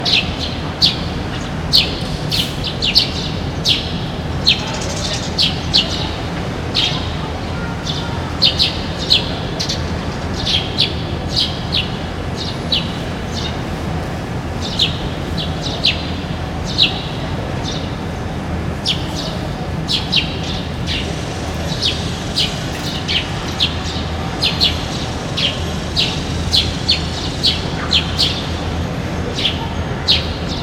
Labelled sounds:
Eurasian Tree Sparrow (Passer montanus)
- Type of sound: call
- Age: adult, juvenile, uncertain
- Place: Marina Bridge (near Singapore), Singapore
- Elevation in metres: 0
- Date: 2021-10-31 10:20
- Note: Flock of 10 birds vocalizing